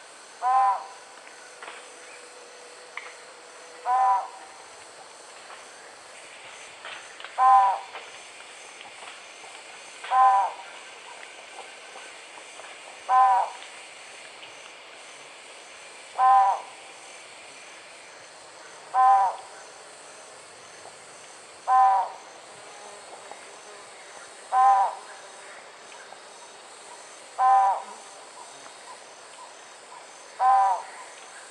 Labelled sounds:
Broad-billed Motmot (Electron platyrhynchum)